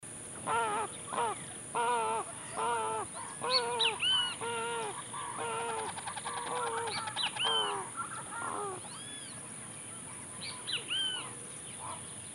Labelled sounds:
Great Egret (Ardea alba)
- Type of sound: flight call
- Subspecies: egretta
- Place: Finca Campo Alegre, Arauca, Colombia
- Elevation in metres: 120
- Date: 2022-11-07 06:54